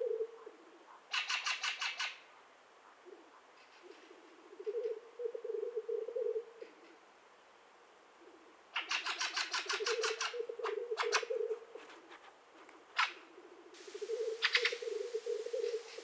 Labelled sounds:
Black Grouse (Lyrurus tetrix)